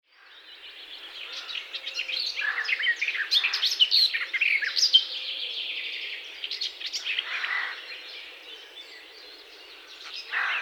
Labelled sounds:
Garden Warbler (Sylvia borin)
- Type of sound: song
- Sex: male
- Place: Gmina Iłowo-Osada (near Iłowo-Osada), Działdowo County, Warmian-Masurian Voivodeship, Poland
- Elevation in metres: 140
- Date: 2014-05-24 05:00